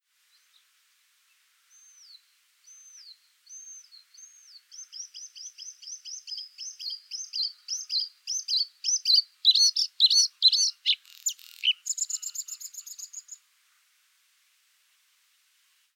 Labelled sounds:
Bluethroat (Luscinia svecica)
- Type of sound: song
- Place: Gießen (near Hungen), Gießen, Hessen, Germany
- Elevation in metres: 130
- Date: 2019-04-07 01:50